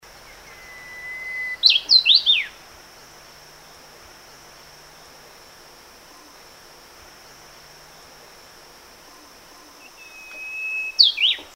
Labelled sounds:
Brown-flanked Bush Warbler (Horornis fortipes)
- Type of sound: song
- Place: Narphung, Trashigang, Bhutan
- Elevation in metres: 2100
- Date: 2012-11-21 13:00
- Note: Two birds moving through heavy brush next to a pathway below our campsite. Same birds as those in XC114832